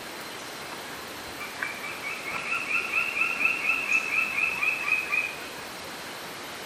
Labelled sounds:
Lineated Woodpecker (Dryocopus lineatus)
- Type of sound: song
- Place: Taquaral de Goiás, Taquaral de Goiás, Goiás, Brazil
- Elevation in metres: 750
- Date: 2022-05-27 8:04